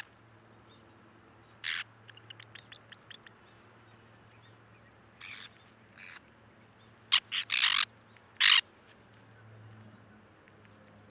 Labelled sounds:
Black Tern (Chlidonias niger)
- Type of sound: call